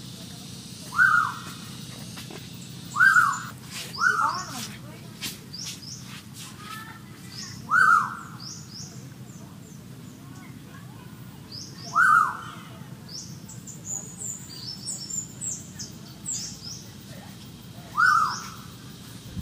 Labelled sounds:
Asian Koel (Eudynamys scolopaceus)
- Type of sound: call